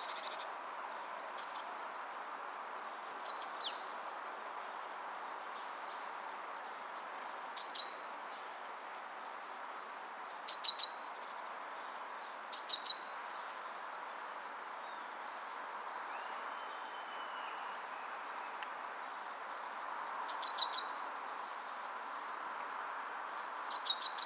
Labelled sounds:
Great Tit (Parus major)